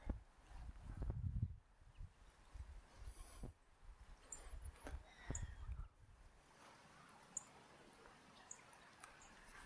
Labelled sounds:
Rustic Bunting (Emberiza rustica)
- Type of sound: call
- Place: Jastarnia, Powiat pucki, pomorskie, Poland
- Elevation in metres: 0
- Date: 2019-09-22 10:30